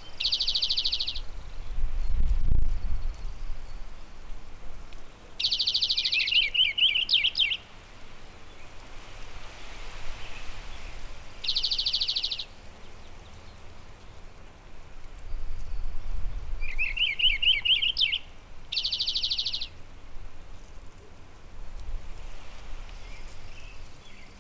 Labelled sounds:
Spotted Towhee (Pipilo maculatus)
- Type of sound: song